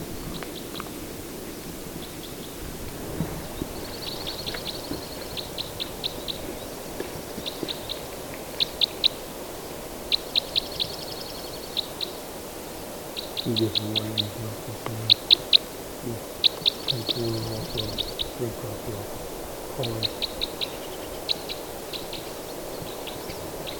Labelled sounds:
Red Crossbill (Loxia curvirostra)
- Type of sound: flight call
- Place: Watch Lake Road, near Lone Butte, Cariboo, British Columbia, Canada
- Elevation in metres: 1100
- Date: 2019-04-01 13:15
- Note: Recorded in an area with Douglas fir, a clearing, and in an area that had been logged within the last decade or so. Equpment: Sony PCM-M10 recorder, a Sennheiser ME62 microphone, and a Telinga 22 inch parabolic dish hand-held